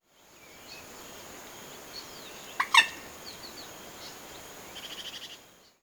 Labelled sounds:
Common Moorhen (Gallinula chloropus)
- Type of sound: call
- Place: Marjal dels Moros (Sagunt), Valencia, Comunidad Valenciana, Spain
- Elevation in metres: 0
- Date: 2020-07-09 20:45
- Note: Grabado en la orilla de una laguna con vegetación palustre y arbolado de ribera (Tamarix y Populus alba)